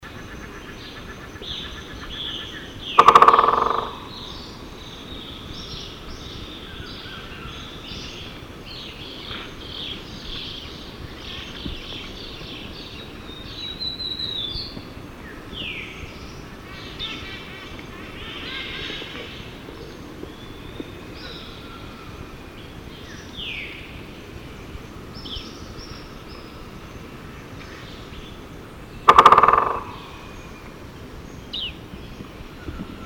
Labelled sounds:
Guayaquil Woodpecker (Campephilus gayaquilensis)
- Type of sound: drumming
- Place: Manabí: Río Ayampe, Ecuador
- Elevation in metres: 50
- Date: 1991-12-31 7:10